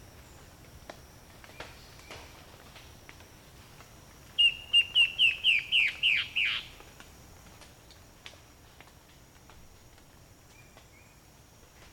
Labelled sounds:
Guianan Warbling Antbird (Hypocnemis cantator)